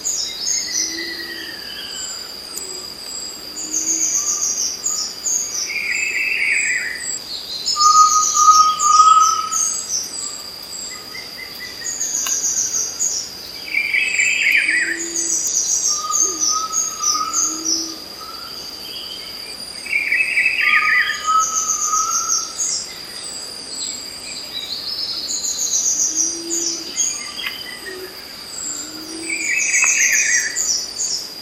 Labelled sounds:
Scaled Pigeon (Patagioenas speciosa)
- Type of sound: song
- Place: Taquaral de Goiás, Taquaral de Goiás, Goiás, Brazil
- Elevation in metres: 750
- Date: 2022-01-05 5:58